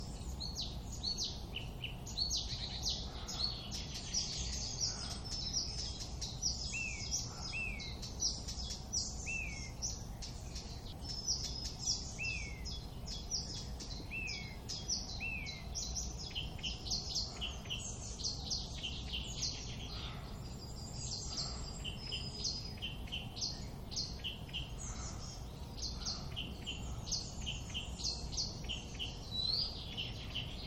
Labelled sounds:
Blyth's Reed Warbler (Acrocephalus dumetorum)
- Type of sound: imitation, song
- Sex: male
- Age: adult
- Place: Region Hannover (near Langenhagen), Niedersachsen, Germany
- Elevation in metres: 50
- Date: 2021-06-24 05:14
- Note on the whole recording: Tascam DR-05X – recording not modified. Recorded in ground herbal layer. Bird was mainly singing from the top of a mugwort (Artemisia vulgaris – „Beifuß“ in German) plant. Imitation of Poecile palustris and Merops apiaster